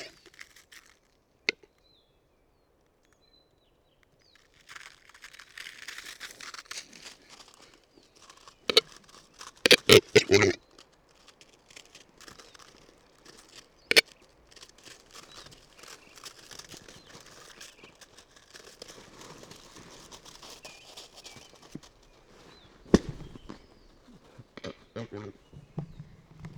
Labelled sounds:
Western Capercaillie (Tetrao urogallus)
- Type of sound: song